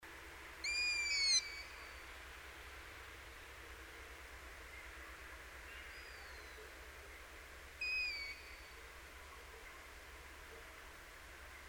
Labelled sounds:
Long-eared Owl (Asio otus)
- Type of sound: call fledglings
- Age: nestling
- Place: Kissing swamp near Kissing Village (bagno Całowanie w pobliżu wsi Całowanie), Poland
- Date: 2012-06-21 23:05
- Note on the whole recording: good year for them in Poland lowlands - I tried to preserve natural sound level and character